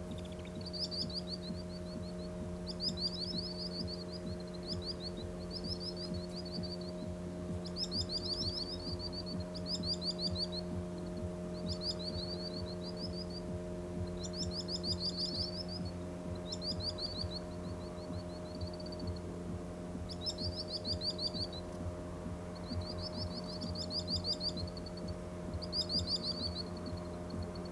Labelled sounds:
Common Sandpiper (Actitis hypoleucos)
- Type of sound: call